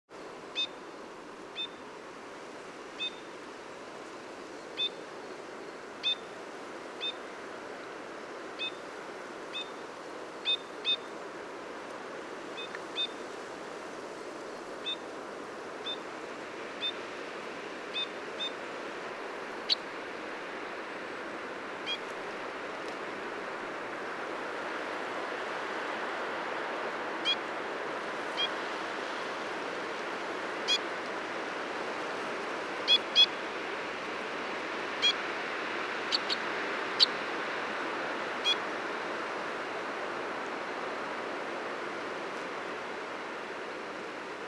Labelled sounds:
Two-barred Crossbill (Loxia leucoptera)
- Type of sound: call, call and trumpet call
- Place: Almö, Almnäs Hjo Västergötland, Sweden
- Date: 2011-08-27 07:59